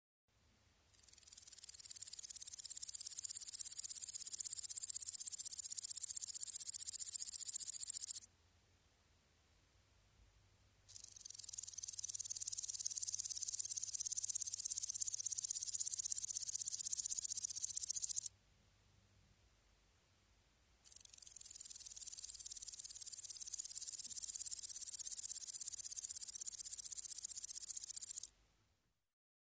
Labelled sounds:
Woodland Grasshopper (Omocestus rufipes)
- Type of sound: calling song
- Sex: male
- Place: Putten, Putten, Gelderland, Netherlands
- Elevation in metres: 10
- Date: 1993-07-22 15:00